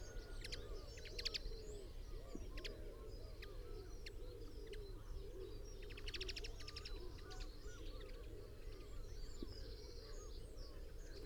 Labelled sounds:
Common Linnet (Linaria cannabina)
- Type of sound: call, flight call
- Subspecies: cannabina
- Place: Ryedale District (near Helperthorpe), North Yorkshire, England, United Kingdom
- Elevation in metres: 80
- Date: 2021-04-04 06:29